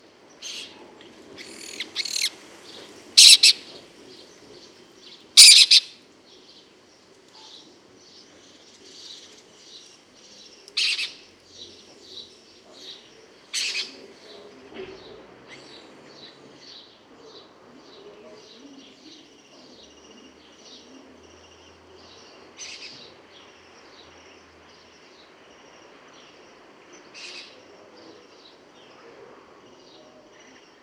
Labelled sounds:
Lesser Kestrel (Falco naumanni)
- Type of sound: call
- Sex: male
- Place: Saint-Pons-de-Mauchiens, Hérault, Occitanie, France
- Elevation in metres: 90
- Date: 2017-07-02 09:00